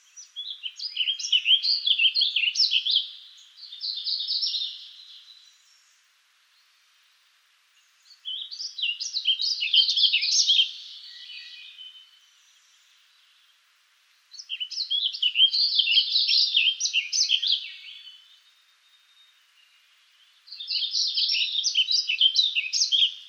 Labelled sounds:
Warbling Vireo (Vireo gilvus)
- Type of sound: song